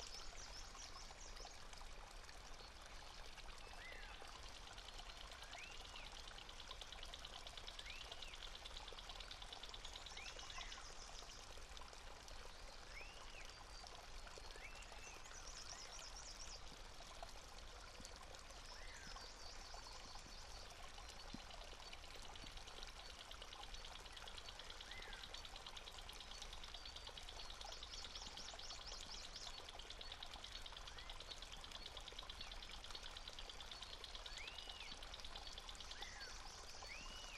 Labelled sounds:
Brown Bush Warbler (Locustella luteoventris)
- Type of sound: song